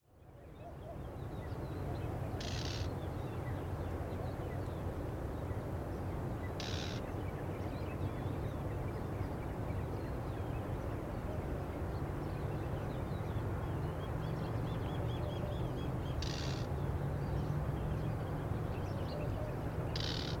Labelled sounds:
Marsh Warbler (Acrocephalus palustris)
- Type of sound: call
- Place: Lulu Island, Abu Dhabi, United Arab Emirates
- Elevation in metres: 0
- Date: 2020-05-01 07:00
- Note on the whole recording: Typical calls given by spring migrant Marsh Warblers in the UAE. One of many recently arrived migrants. Other birds in same area (see, for example, XC555325) were giving rather different, chattering-type calls